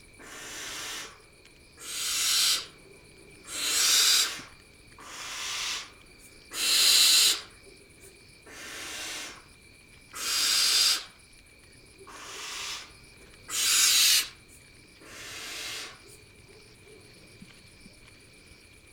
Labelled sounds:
Western Barn Owl (Tyto alba)
- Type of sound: hissing calls of nestlings